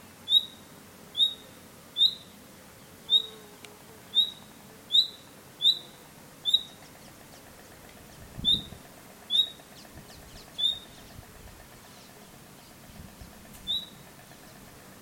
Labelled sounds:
Common Nightingale (Luscinia megarhynchos)
- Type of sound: alarm call
- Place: Paul do Boquilobo, Golegã, Santarém District, Portugal
- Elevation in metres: 20
- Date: 2015-08-20 11:30